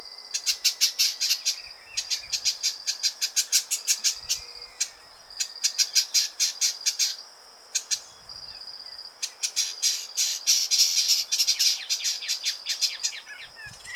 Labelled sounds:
Buff-breasted Wren (Cantorchilus leucotis)
- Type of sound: call, song
- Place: Araraquara, São Paulo, Brazil
- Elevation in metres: 600
- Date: 2019-01-13 09:00